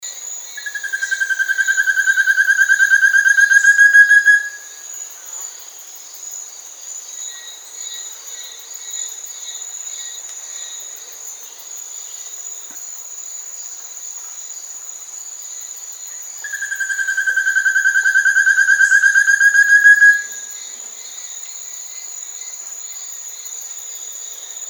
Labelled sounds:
Black-headed Antthrush (Formicarius nigricapillus)
- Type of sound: song
- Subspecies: destructus
- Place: Finca Cuatro Rios, San Miguel de Los Bancos, Pichincha, Ecuador
- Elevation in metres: 800
- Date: 2000-12-18 17:00
- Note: Interval shortened. A very different song from that of the nominate race in Central America